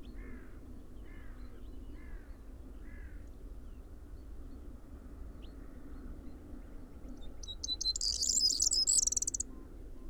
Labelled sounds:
Corn Bunting (Emberiza calandra)
- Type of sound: song